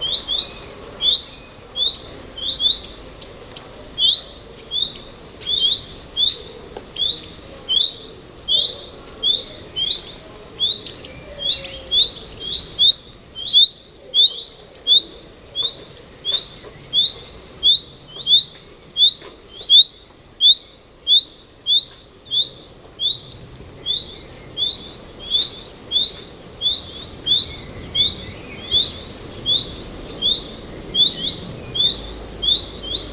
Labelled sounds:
Common Redstart (Phoenicurus phoenicurus)
- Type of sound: alarm call